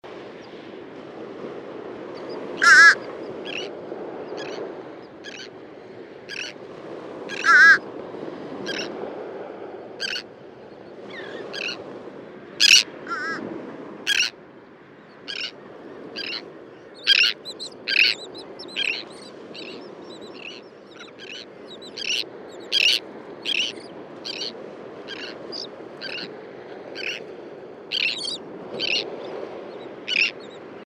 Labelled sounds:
Fish Crow (Corvus ossifragus)
- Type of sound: call
- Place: Treasure Island, Pinellas County, Florida, United States
- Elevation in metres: 0
- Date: 2016-08-27 12:00